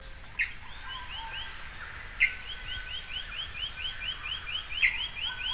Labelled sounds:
Black-chested Tyrant (Taeniotriccus andrei)